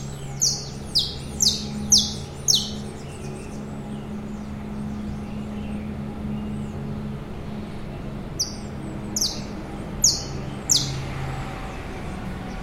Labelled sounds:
Saffron Finch (Sicalis flaveola)
- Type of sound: song